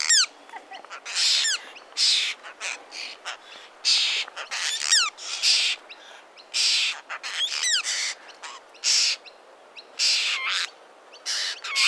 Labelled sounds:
Apostlebird (Struthidea cinerea)
- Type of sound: call